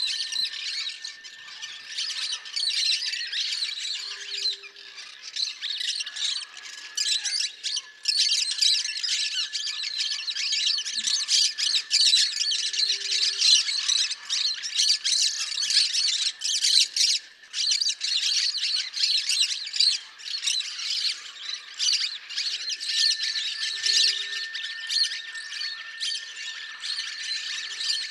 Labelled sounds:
Cliff Parakeet (Myiopsitta luchsi)
- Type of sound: call